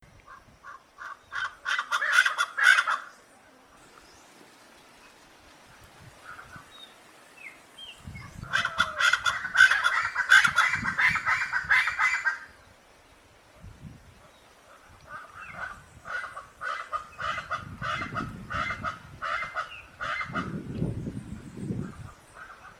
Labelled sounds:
East Brazilian Chachalaca (Ortalis araucuan)
- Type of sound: song
- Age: adult
- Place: Linhares, Esperito Santo, Brazil
- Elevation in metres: 40
- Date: 2018-12-08 16:43